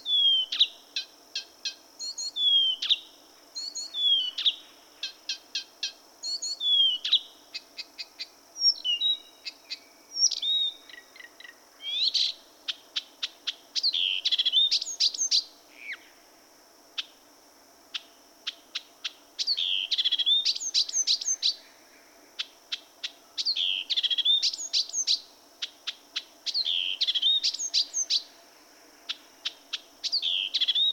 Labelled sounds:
Blyth's Reed Warbler (Acrocephalus dumetorum)